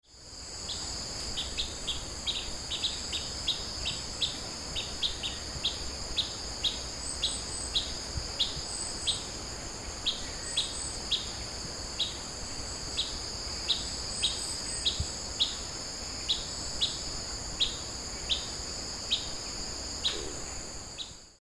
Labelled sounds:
White-throated Pewee (Contopus albogularis)
- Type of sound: call
- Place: mont Tabulaire, Trinité Nature Reserve, French Guiana
- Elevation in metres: 500
- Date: 2009-10-07 10:30